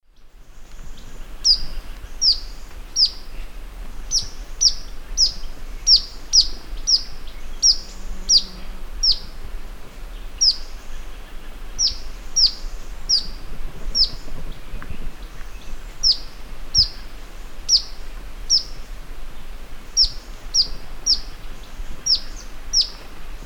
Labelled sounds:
Grey-headed Canary-flycatcher (Culicicapa ceylonensis)
- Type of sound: call
- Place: Upper Border Police Checkpoint, Doi Lang, Thailand
- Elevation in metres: 2000
- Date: 2014-12-26 16:15